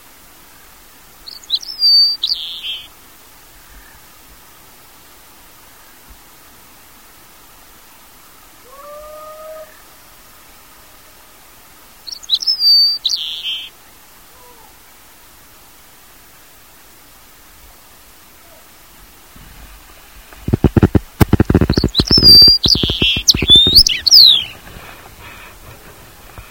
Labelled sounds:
Paramo Pipit (Anthus bogotensis)
- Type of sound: song
- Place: Aguirre - Incachaca; first camp (on the pass), Cochabamba, Bolivia
- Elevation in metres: 3850
- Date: 1994-11-22 6:00
- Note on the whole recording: Sang while perched on a bunch of grass, and also while walking around. The song at the end is during the parachute-like descending phase of a little display flight. The noise is caused by the movement of the microphone. After playback